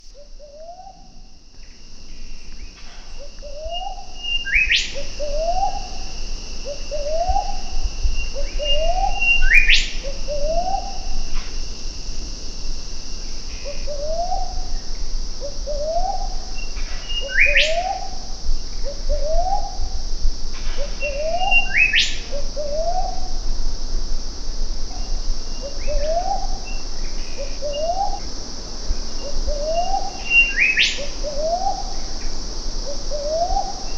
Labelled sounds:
Brown Cuckoo-Dove (Macropygia phasianella)
- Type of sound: song
- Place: Lamington National Park (near O'reilly), Queensland, Australia
- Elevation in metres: 900
- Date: 2012-12-20 07:30